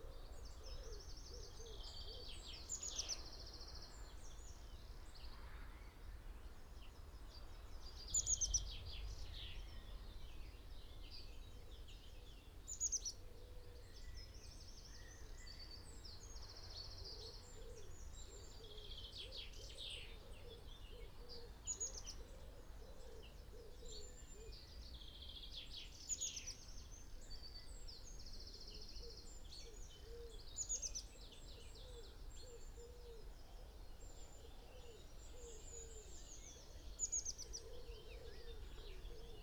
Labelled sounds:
Eurasian Blue Tit (Cyanistes caeruleus)
- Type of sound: call
- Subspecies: obscurus
- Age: adult
- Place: Ryedale District (near West Lutton), North Yorkshire, England, United Kingdom
- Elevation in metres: 100
- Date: 2022-05-06 07:27